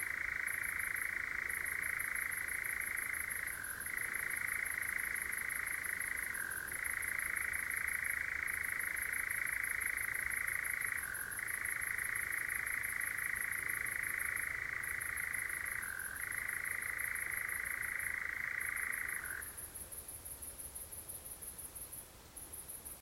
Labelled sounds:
European Nightjar (Caprimulgus europaeus)
- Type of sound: song